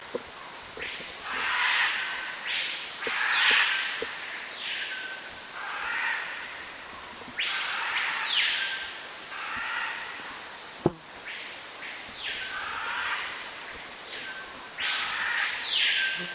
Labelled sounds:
Scarlet Macaw (Ara macao)
- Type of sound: song
- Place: Roura, sentier du Molokoï, French Guiana
- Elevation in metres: 110
- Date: 2017-07-27 16:30